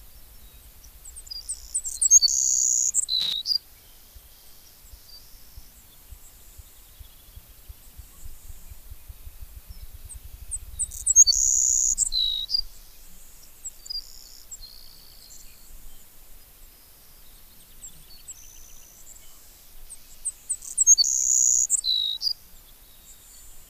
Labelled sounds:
Savannah Sparrow (Passerculus sandwichensis)
- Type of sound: song